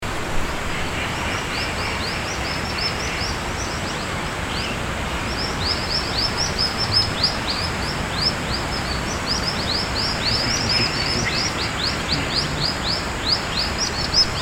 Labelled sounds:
Scarlet Minivet (Pericrocotus speciosus)
- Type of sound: call
- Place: hillslope nr Kaziranga NP, India
- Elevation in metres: 200
- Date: 2012-04-16 16:45